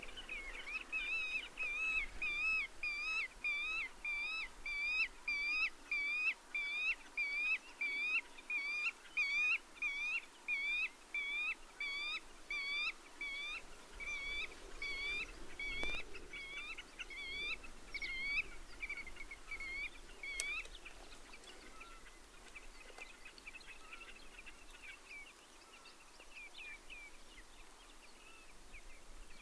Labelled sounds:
Black-tailed Godwit (Limosa limosa)
- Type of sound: call, flight call
- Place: Lawki Swamp, Biebrzanski NP, Gmina Trzcianne (near Stójka), moniecki, podlaskie, Poland
- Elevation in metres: 100
- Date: 2019-04-28 13:00